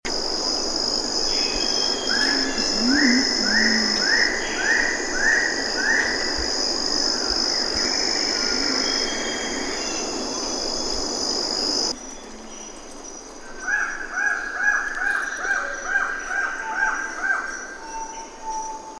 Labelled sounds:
Red Bird-of-paradise (Paradisaea rubra)
- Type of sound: song
- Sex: male
- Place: Selat Sagawin, Batanta, Raja Ampat, West Papua, Indonesia
- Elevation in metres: 340
- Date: 2013-07-31 06:42
- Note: Two separate songs, given well apart but probably the same male